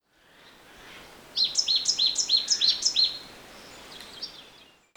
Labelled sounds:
Coal Tit (Periparus ater)
- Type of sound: song
- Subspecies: ledouci
- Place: Ain Soltane, Ghardimaou, Jendouba, Tunisia
- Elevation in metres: 900
- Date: 2015-05-15 07:30